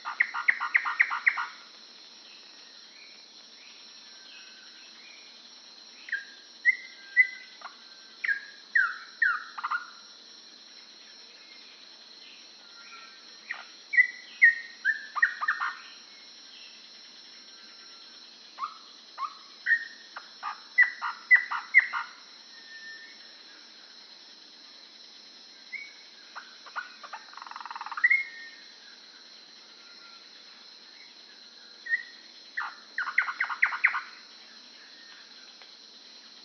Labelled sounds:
Western Nicator (Nicator chloris)
- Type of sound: song